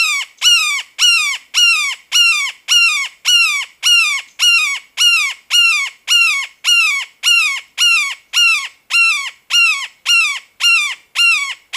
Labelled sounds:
Red-shouldered Hawk (Buteo lineatus)
- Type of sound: call